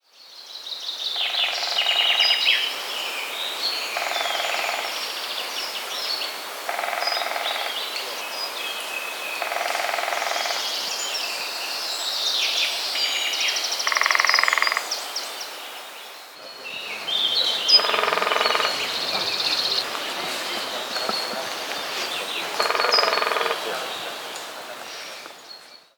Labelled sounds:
Lesser Spotted Woodpecker (Dryobates minor)
- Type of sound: drumming
- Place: Marsicovetere, Potenza, Basilicata, Italy
- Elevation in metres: 1200
- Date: 2016-05-15 12:00